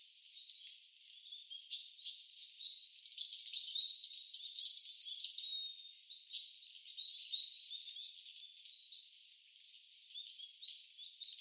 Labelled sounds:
Three-striped Warbler (Basileuterus tristriatus)
- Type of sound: song
- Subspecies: daedalus
- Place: Mindo, Pichincha, Ecuador
- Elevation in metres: 1200
- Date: 2015-02-02 10:30